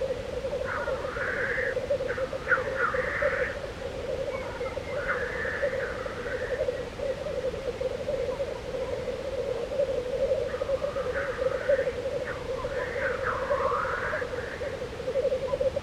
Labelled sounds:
Black Grouse (Lyrurus tetrix)
- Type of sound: song